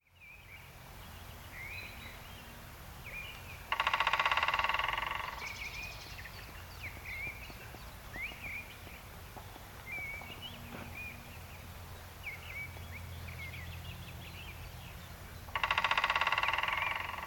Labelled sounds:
White-backed Woodpecker (Dendrocopos leucotos)
- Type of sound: drumming
- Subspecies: leucotos
- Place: Garmisch-Partenkirchen (near Murnau am Staffelsee), Oberbayern, Bayern, Germany
- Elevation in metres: 650
- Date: 2018-04-06 09:30